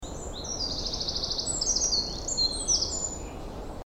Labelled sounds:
Eurasian Wren (Troglodytes troglodytes)
- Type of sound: song
- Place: Texel - Staatsbossen - Ockusweg, Netherlands
- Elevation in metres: 0
- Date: 2021-05-07 08:30